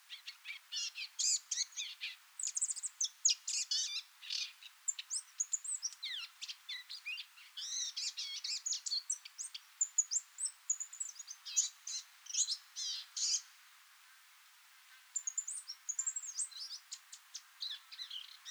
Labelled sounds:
Blue-grey Gnatcatcher (Polioptila caerulea)